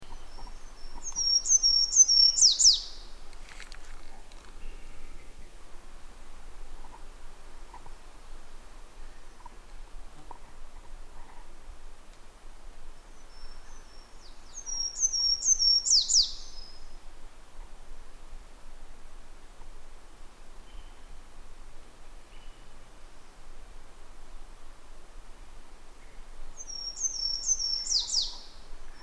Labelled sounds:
Townsend's Warbler (Setophaga townsendi)
- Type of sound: song
- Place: Broom Hill, Sooke, Vancouver Island, BC, Canada
- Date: 2013-04-25 13:23